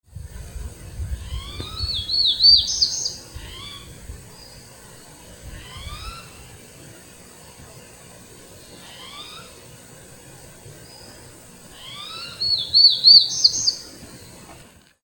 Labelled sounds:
Townsend's Warbler (Setophaga townsendi)
- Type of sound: song
- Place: Camano Island, Island County, Washington, United States
- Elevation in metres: 110
- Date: 2018-05-21 18:00
- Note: high up in the tall conifers, obscured by sunlight, unable to visually see, used playback to verify song was correct as well as calls (not recorded). Spotted Towhee heard in the background